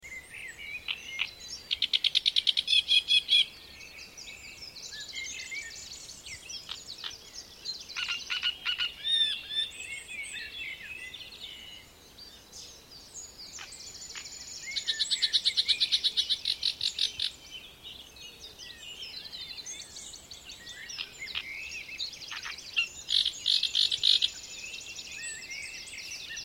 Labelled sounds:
Great Reed Warbler (Acrocephalus arundinaceus)
- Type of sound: Song
- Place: Straws Bridge NR, Ilkston, England, United Kingdom
- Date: 2010-05-16